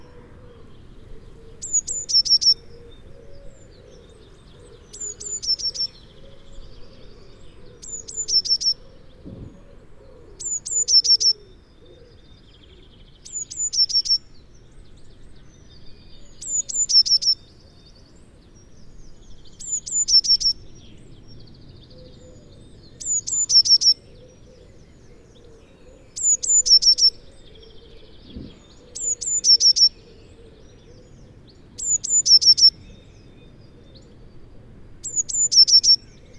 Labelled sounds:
Eurasian Blue Tit (Cyanistes caeruleus)
- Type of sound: song
- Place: Ryedale District (near Helperthorpe), North Yorkshire, England, United Kingdom
- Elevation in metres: 80
- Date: 2015-05-06 05:13
- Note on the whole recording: Blue tit song ... not filtered ... parabolic ... windy ... background noise